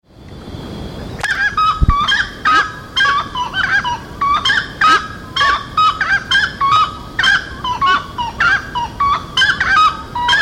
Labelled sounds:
Grey-cowled Wood Rail (Aramides cajaneus)
- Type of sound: call, song
- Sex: female, male
- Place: Rio Salobra, Miranda, Mato Grosso do Sul State, Brazil
- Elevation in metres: 120
- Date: 1992-08-09 19:00
- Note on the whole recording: a couple near the river (Salobra river)